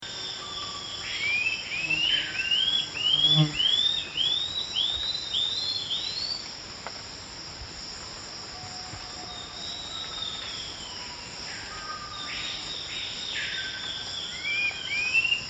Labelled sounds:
Common Scale-backed Antbird (Willisornis poecilinotus)
- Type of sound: song
- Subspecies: griseiventris
- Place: Tuichi-Hondo, 30 km se of Chalalan; Madidi NP, La Paz, Bolivia
- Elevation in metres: 350
- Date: 2001-02-26 7:29